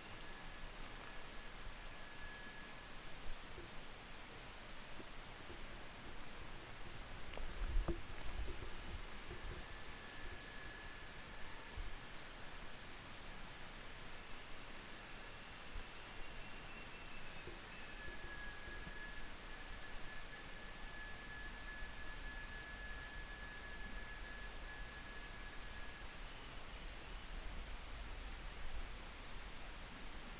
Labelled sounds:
Pale-bellied Hermit (Phaethornis anthophilus)
- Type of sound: call